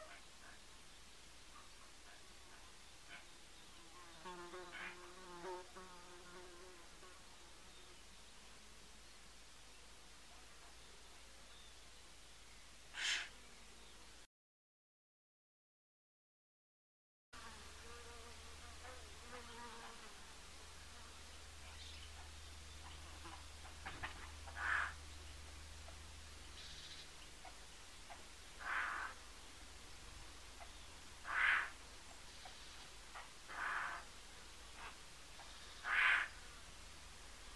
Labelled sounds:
Eurasian Hoopoe (Upupa epops)
- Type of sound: call